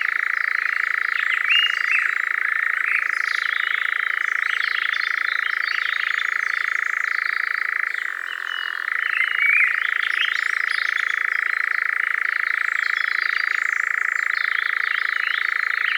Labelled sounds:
European Nightjar (Caprimulgus europaeus)
- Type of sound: song